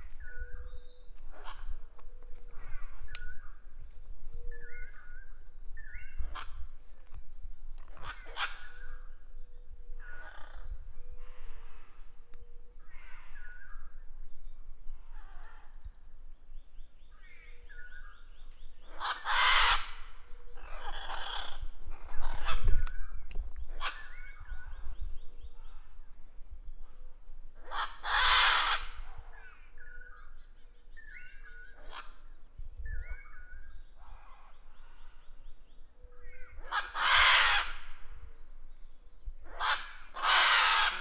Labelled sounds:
Scarlet Macaw (Ara macao)
- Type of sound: call